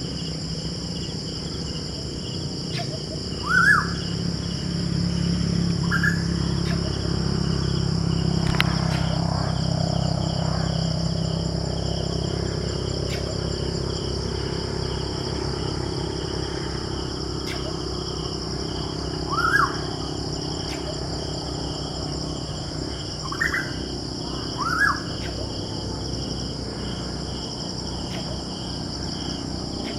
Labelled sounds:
Asian Koel (Eudynamys scolopaceus)
- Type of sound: call